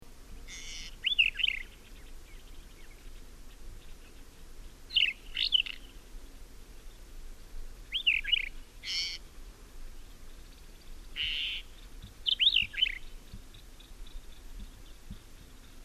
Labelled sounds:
Red-tailed Wheatear (Oenanthe chrysopygia)
- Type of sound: song
- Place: Sharud, Iran
- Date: 2001-03-07